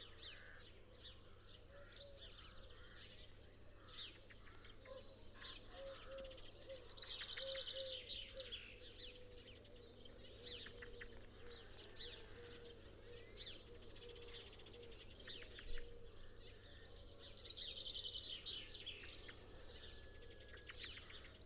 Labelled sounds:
Dunnock (Prunella modularis)
- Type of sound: call